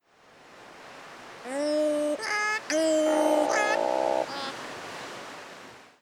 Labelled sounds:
Cory's Shearwater (Calonectris borealis)
- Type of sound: call
- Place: Povoação, São Miguel, Açores, Portugal
- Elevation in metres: 1
- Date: 2015-07-06 23:00
- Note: Calling from a hole right under the cliff